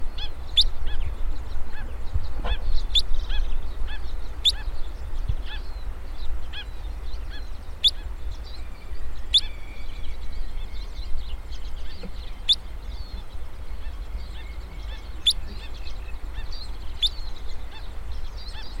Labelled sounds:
Double-banded Plover (Charadrius bicinctus)
- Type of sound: alarm call
- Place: Omarama, Waitaki District, Canterbury, New Zealand
- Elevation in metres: 400
- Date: 2018-01-22 07:30
- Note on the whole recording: with at least 1 young